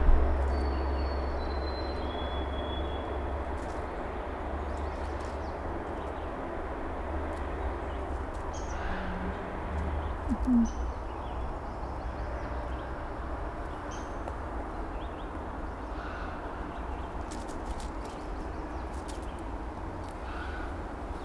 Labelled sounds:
White-throated Sparrow (Zonotrichia albicollis)
- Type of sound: song